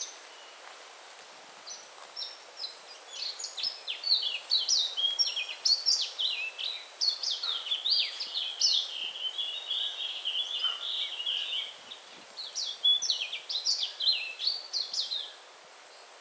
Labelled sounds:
Timor Blue Flycatcher (Cyornis hyacinthinus)
- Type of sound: song